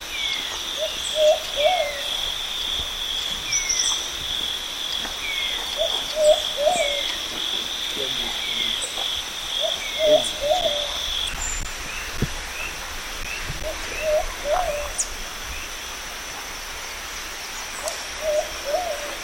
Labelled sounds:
Plumbeous Pigeon (Patagioenas plumbea)
- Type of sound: song
- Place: Cordillera Escalera, San Martin, Peru
- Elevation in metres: 1100
- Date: 2014-05-19 08:30